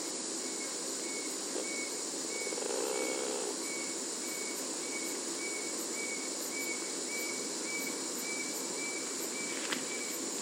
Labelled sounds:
Carunculated Fruit Dove (Ptilinopus granulifrons)
- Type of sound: call
- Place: Obi, South Halmahera Regency, North Maluku, Indonesia
- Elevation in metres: 90
- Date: 2017-07-18 10:00
- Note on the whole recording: Recordings presumably given by male (all birds seemed to be males). Up to 5 doves were in a fruiting tree together, chasing each other around periodically. The low call given was barely audible and only detected because we were watching from less than 10 meters away. Calls were given frequently over 45 minutes of observation. Recording time was limited though due to chainsaw background noise